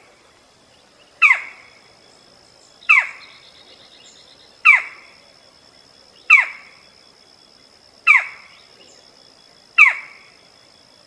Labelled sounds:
Barred Forest Falcon (Micrastur ruficollis)